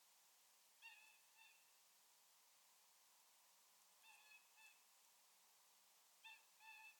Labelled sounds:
Eurasian Coot (Fulica atra)
- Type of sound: nocturnal flight call
- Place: Ireland (near Cork), Cork City, County Cork, Ireland
- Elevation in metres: 30
- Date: 2020-04-01 01:30